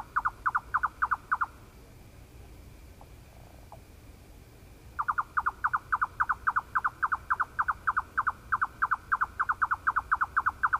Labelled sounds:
Red-necked Nightjar (Caprimulgus ruficollis)